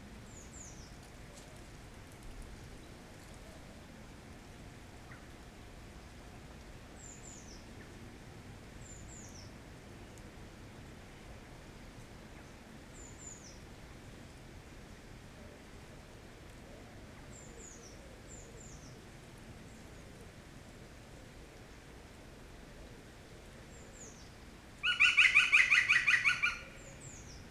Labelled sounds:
European Green Woodpecker (Picus viridis)
- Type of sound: song